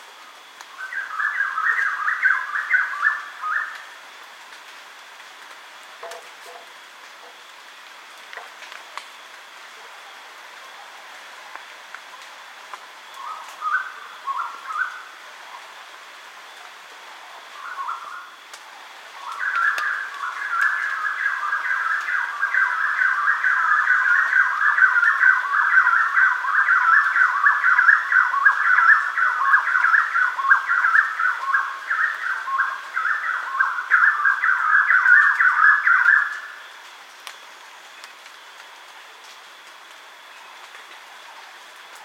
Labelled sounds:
Chestnut Wood Quail (Odontophorus hyperythrus)
- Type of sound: song